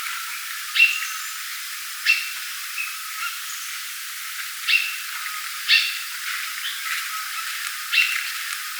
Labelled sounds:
Ashy Bulbul (Hemixos flavala)
- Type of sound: call
- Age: adult
- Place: Soraipung, Dehing Patkai Wildlife Sanctuary, Assam, India
- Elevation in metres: 170
- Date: 2024-02-10 10:00